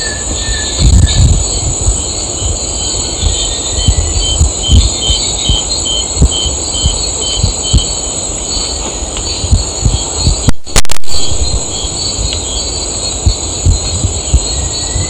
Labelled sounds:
Streak-chested Antpitta (Hylopezus perspicillatus)